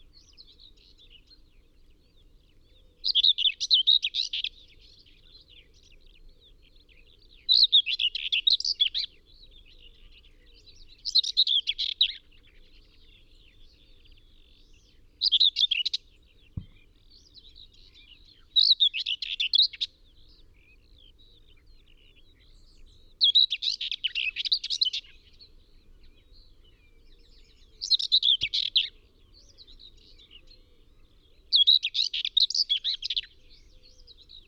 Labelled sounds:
Common Whitethroat (Curruca communis)
- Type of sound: song